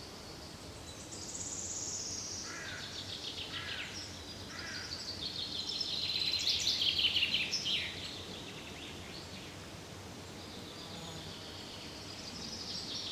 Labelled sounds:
Common Chaffinch (Fringilla coelebs)
- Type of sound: song